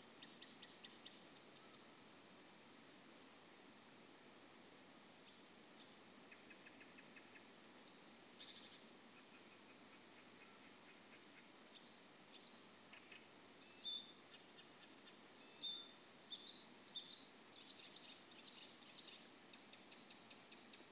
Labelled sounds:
Blyth's Reed Warbler (Acrocephalus dumetorum)
- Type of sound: song